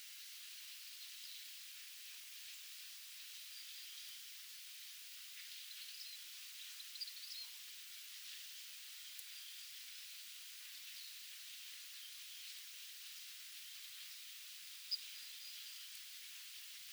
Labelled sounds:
Vermilion Flycatcher (Pyrocephalus obscurus)